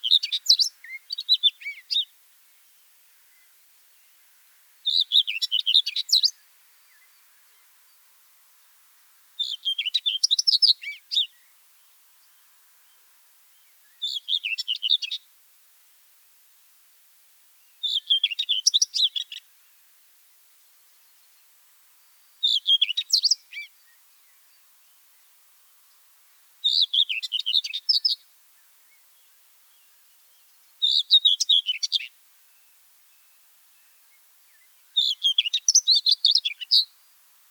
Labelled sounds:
Common Whitethroat (Curruca communis)
- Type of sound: song